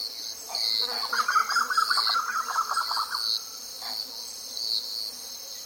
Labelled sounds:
Greater Ani (Crotophaga major)
- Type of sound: song
- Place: Inajá, State of Paraná, Brazil
- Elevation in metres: 280
- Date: 2022-04-19 07:00